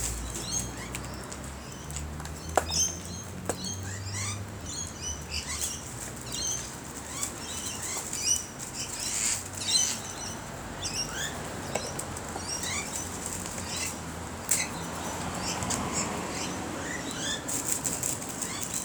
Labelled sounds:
Common Myna (Acridotheres tristis)
- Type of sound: song